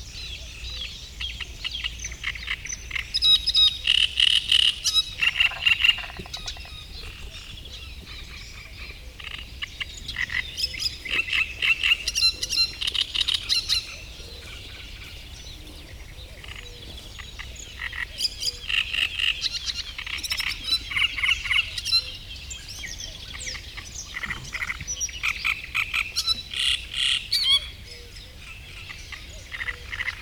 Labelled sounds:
Great Reed Warbler (Acrocephalus arundinaceus)
- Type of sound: song